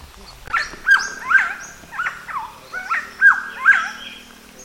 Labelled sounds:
Helmeted Friarbird (Philemon buceroides)
- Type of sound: song
- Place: Pantar Island, near Bagang, Indonesia
- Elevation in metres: 80
- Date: 2014-10-09 10:00